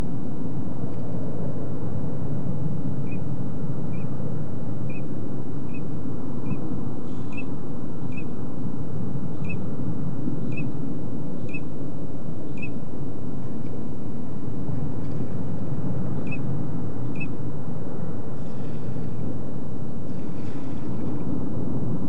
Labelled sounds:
Eurasian Teal (Anas crecca)
- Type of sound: nocturnal flight call
- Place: Tacumshane, Wexford, County Wexford, Ireland
- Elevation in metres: 0
- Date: 2022-01-16 00:00